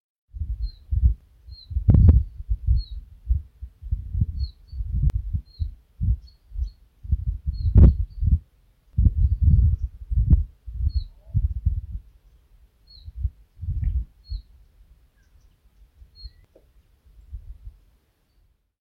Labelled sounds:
Common Chiffchaff (Phylloscopus collybita)
- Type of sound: call
- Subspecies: tristis
- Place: Södra Lundsjön, Ottenby, Öland, Sweden
- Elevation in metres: 0
- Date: 2021-09-26 10:00